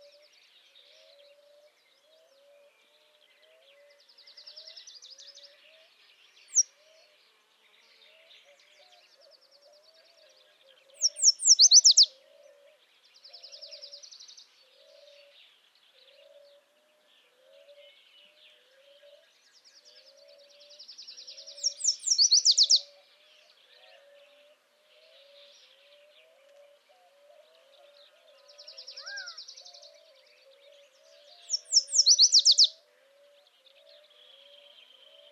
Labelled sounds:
American Yellow Warbler (Setophaga aestiva)
- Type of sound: song